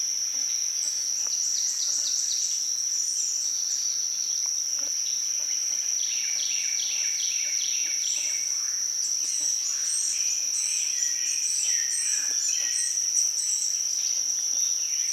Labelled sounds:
Blue-grey Gnatcatcher (Polioptila caerulea)